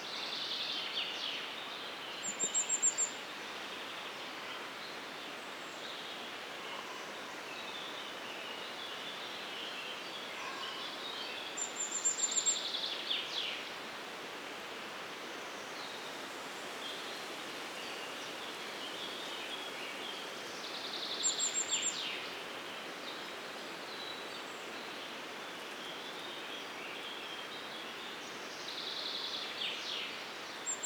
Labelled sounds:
Common Firecrest (Regulus ignicapilla)
- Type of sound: call